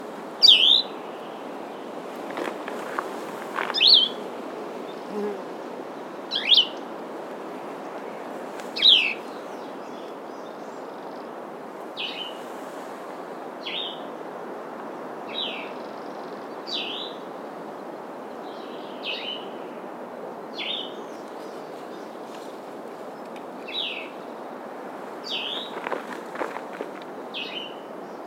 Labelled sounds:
Cassin's Vireo (Vireo cassinii)
- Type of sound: song
- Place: Big Rock Creek Road, San Gabriel Mountains, Los Angeles County, California, United States
- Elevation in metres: 1800
- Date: 2019-06-15 17:05